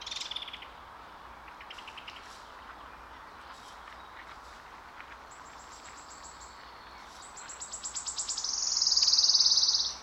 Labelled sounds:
Wood Warbler (Phylloscopus sibilatrix)
- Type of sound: song